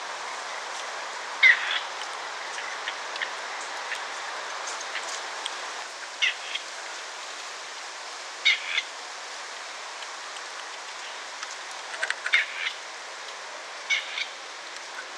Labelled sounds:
Grey Partridge (Perdix perdix)
- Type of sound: song
- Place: Saint-Hilarion, Yvelines, Île-de-France, France
- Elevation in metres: 170
- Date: 2020-01-16 16:00